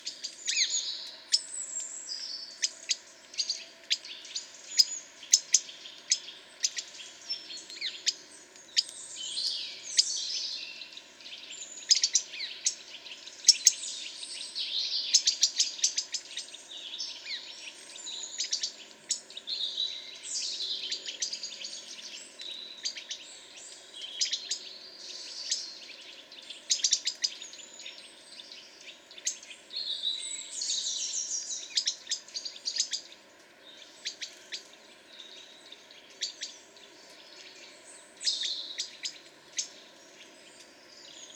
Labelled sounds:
European Robin (Erithacus rubecula)
- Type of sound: "Radde's Warbler-like call", call
- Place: Place du Théâtre - Marche Saint-Romain (near Sèvres), Hauts-de-Seine, Île-de-France, France
- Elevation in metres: 50
- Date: 2020-11-07 08:30